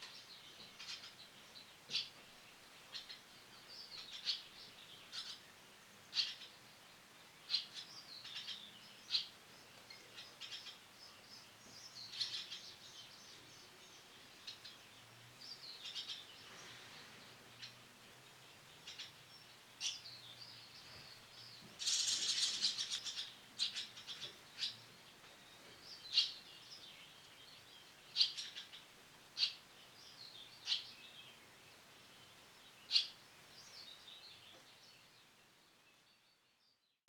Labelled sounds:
Barn Swallow (Hirundo rustica)